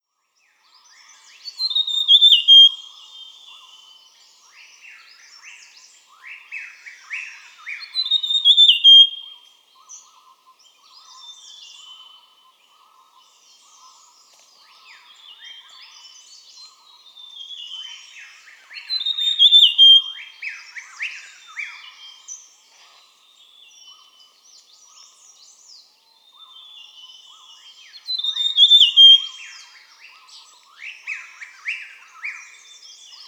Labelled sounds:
Rufous Sibia (Heterophasia capistrata)
- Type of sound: call, song
- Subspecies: nigriceps
- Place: Lalitpur (near Godawari), Bagmati, Central Development Region, Nepal
- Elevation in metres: 1775
- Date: 2023-03-26 07:33